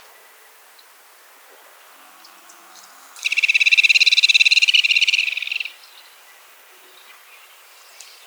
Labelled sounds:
Black Turnstone (Arenaria melanocephala)
- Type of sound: call
- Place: Semiahmoo spit, Whatcom County, Washington, United States
- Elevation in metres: 0
- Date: 2019-01-16 14:00
- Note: Single bird calling from a flock of about 20 sitting on pilings in the bay